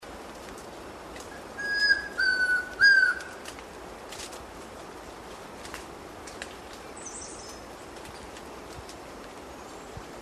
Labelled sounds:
Chestnut-crowned Antpitta (Grallaria ruficapilla)
- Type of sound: song
- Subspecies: connectens
- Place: El Airo, Espindola, Loja, Ecuador
- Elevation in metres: 1800
- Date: 2013-01-10 10:30